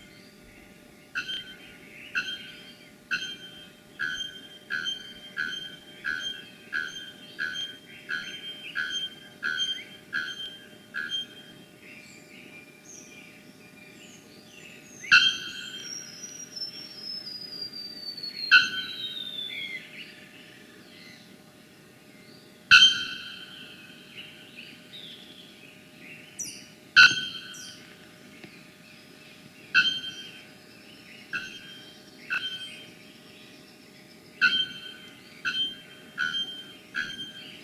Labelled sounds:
Bare-throated Bellbird (Procnias nudicollis)
- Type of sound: call